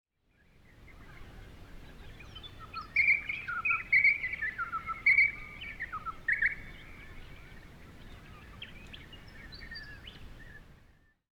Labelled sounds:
Singing Honeyeater (Gavicalis virescens)
- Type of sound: song
- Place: Paroo Darling National Park, New South Wales, Australia
- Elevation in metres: 120
- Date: 2021-10-02 07:00